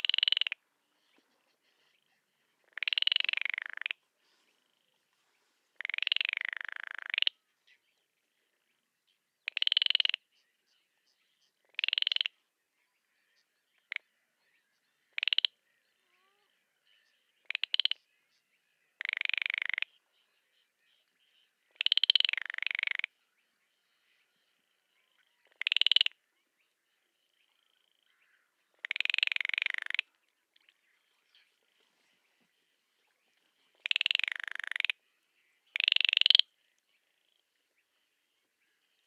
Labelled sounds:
Baillon's Crake (Zapornia pusilla)
- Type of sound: song